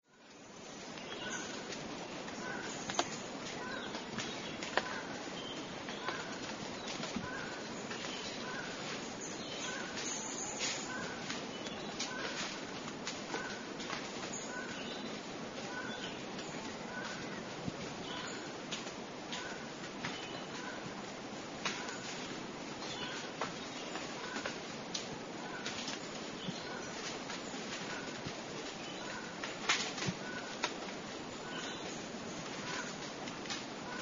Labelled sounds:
Highland Tinamou (Nothocercus bonapartei)
- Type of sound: song
- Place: Río Blanco (Parte Alta), Cordillera del Cóndor, Ecuador
- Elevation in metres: 2100
- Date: 2017-02-14 08:30